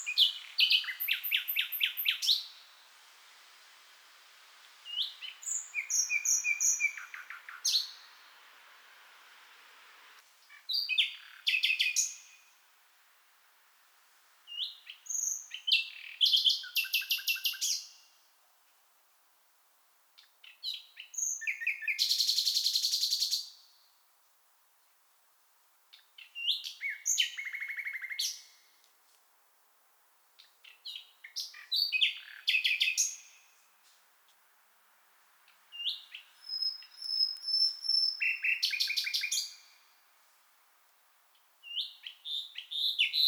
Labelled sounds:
Common Nightingale (Luscinia megarhynchos)
- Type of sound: song